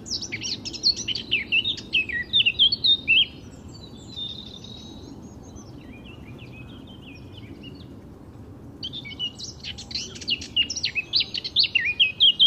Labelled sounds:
Eurasian Blackcap (Sylvia atricapilla)
- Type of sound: song